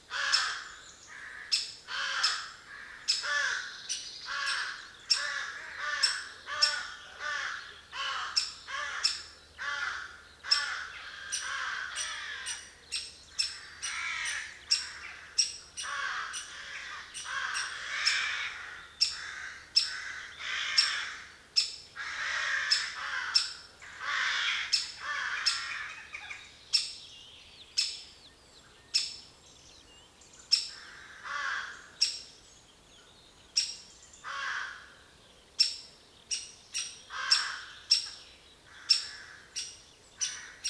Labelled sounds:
Great Spotted Woodpecker (Dendrocopos major)